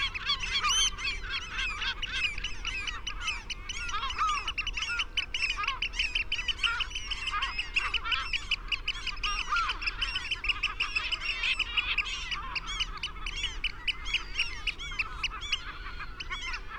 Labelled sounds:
Eurasian Oystercatcher (Haematopus ostralegus)